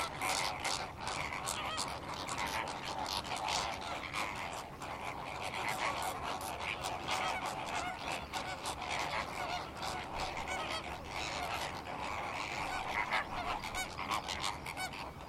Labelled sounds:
Greater Flamingo (Phoenicopterus roseus)
- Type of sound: call